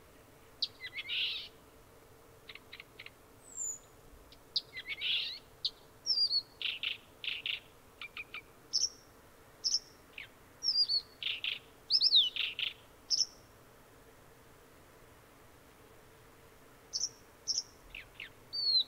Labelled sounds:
Blyth's Reed Warbler (Acrocephalus dumetorum)